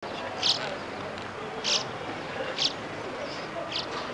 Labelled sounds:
Andean Swallow (Orochelidon andecola)
- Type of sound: song
- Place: Huacarpay surrounding area - Cusco, Peru
- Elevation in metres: 3130
- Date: 2007-11-02 08:00